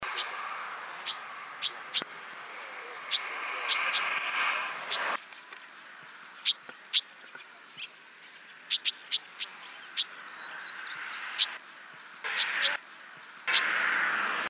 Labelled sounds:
Siberian Stonechat (Saxicola maurus)
- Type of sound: call
- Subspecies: przewalskii
- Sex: male
- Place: SW of Hong Yuan, Sichuan, China
- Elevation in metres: 3500
- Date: 2014-06-08 11:39
- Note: Male calling from high wire